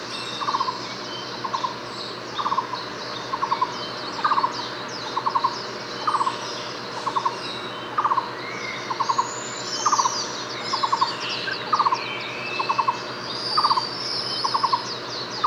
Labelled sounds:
Taiwan Barbet (Psilopogon nuchalis)
- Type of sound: song
- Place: Nuannuan, Taiwan
- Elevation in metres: 280
- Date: 2020-03-26 08:30